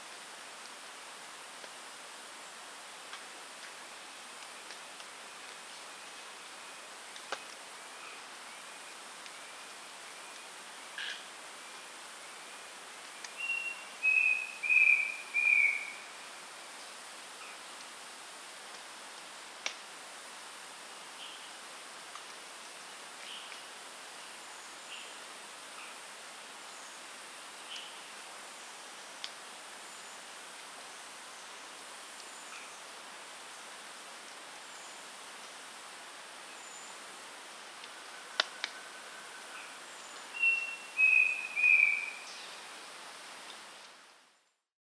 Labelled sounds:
Brush Cuckoo (Cacomantis variolosus)
- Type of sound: song